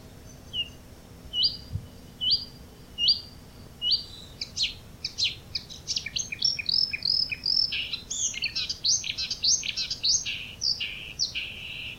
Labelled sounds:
Marsh Warbler (Acrocephalus palustris)
- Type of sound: song